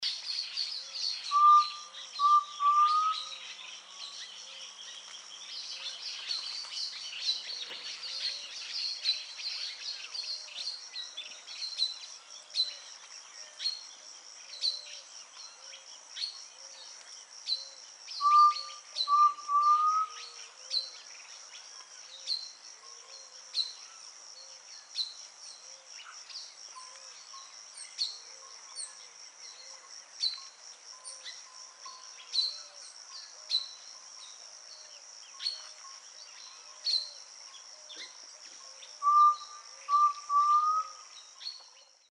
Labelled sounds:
Undulated Tinamou (Crypturellus undulatus)
- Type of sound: song
- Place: Mocambinho, MG, Brazil
- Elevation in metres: 550
- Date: 1999-12-18 18:32
- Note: Caatinga